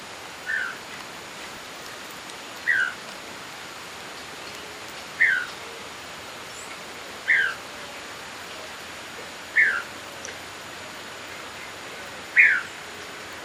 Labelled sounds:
Olivaceous Elaenia (Elaenia mesoleuca)
- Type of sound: song
- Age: adult
- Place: Goiânia, Goiás, Fazenda Lageado, Brazil
- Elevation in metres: 900
- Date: 2021-07-05 8:06